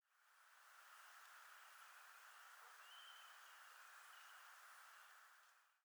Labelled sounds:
Water Rail (Rallus aquaticus)
- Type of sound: nocturnal flight call
- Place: Sakhalvasho, Adjara, Georgia
- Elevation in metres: 340
- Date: 2021-09-25 04:59